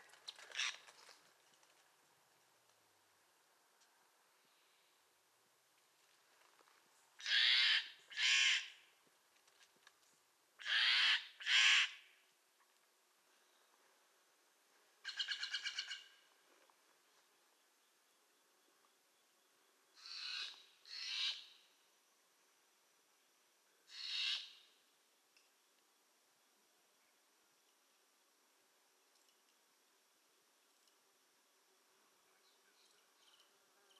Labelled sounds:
Steller's Jay (Cyanocitta stelleri)
- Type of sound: call